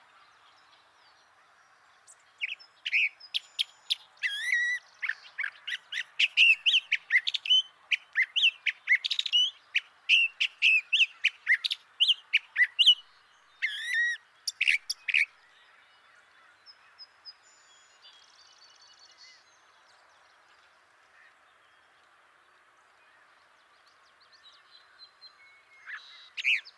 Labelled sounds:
California Thrasher (Toxostoma redivivum)
- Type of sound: song